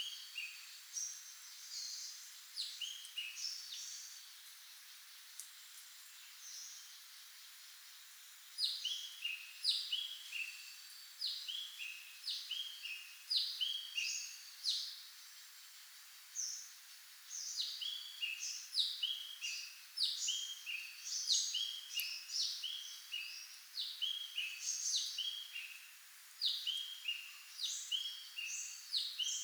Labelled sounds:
Golden-fronted Leafbird (Chloropsis aurifrons)